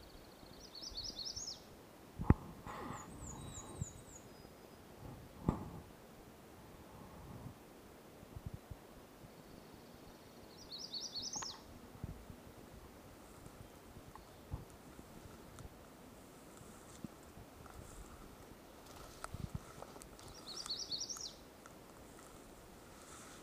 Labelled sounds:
Magnolia Warbler (Setophaga magnolia)
- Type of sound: song